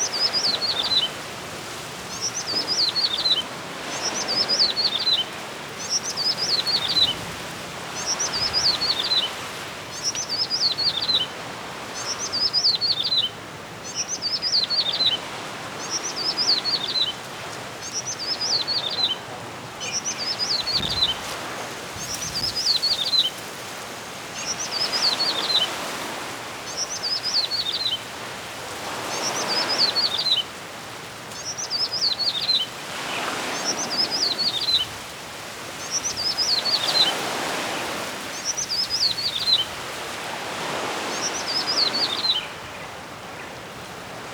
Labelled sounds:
Yellow-bellied Prinia (Prinia flaviventris)
- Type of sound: song